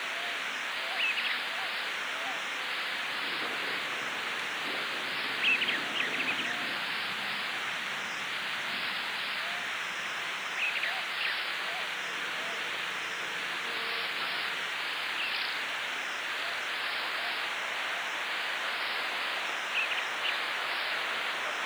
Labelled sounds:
Lesser Wagtail-Tyrant (Stigmatura napensis)
- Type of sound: call
- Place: Rodeadouro, Petrolina, Pernambuco, Brazil
- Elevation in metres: 380
- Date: 1998-02-08 10:41
- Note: DCB 219-12b